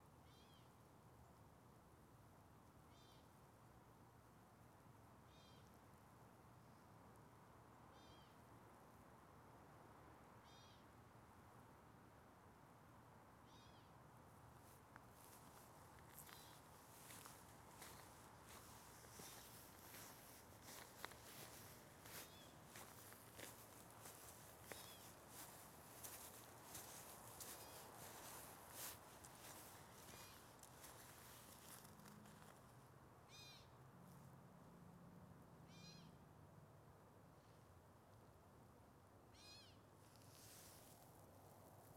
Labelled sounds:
Grey Catbird (Dumetella carolinensis)
- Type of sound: call
- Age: adult
- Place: 705 Waterloo (near Fredericton), York County, New Brunswick, Canada
- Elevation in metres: 10
- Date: 2023-01-09 10:00